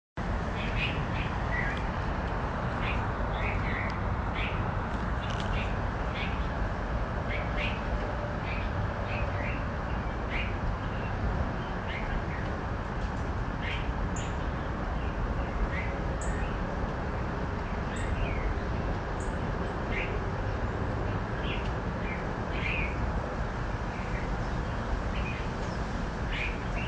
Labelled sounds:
Red-vented Bulbul (Pycnonotus cafer)
- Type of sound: song
- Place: Austin St, Houston, Harris County, Texas, United States
- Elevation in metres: 10
- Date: 2020-09-11 08:30